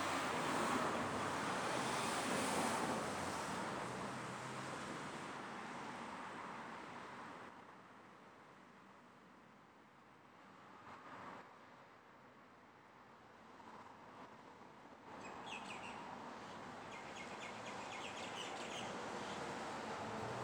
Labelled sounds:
Common Myna (Acridotheres tristis)
- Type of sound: song